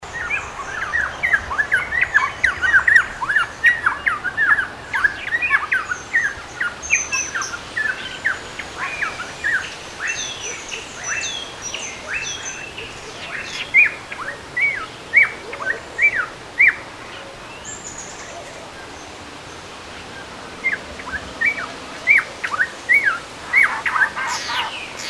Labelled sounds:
Rufous-backed Wren (Campylorhynchus capistratus)
- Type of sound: call, song
- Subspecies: capistratus
- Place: Hotel Bougainvillea, San Jose, Costa Rica
- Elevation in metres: 1200
- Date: 2012-06-28
- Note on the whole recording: There were three birds here possibly a fourth